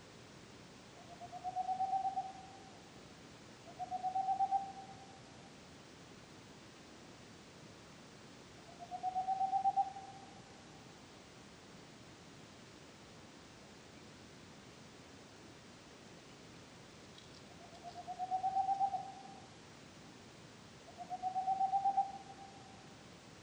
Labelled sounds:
Boreal Owl (Aegolius funereus)
- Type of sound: song